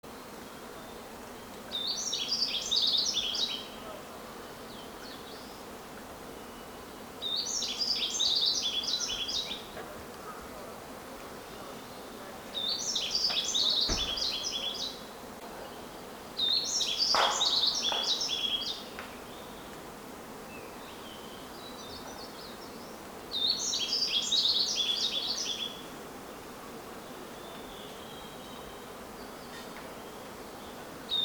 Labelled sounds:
Yellow-throated Bunting (Emberiza elegans)
- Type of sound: song
- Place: Linevichi, gorod Ussuriysk, Primorskiy kray, Russian Federation
- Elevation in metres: 120
- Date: 2015-06-20 10:30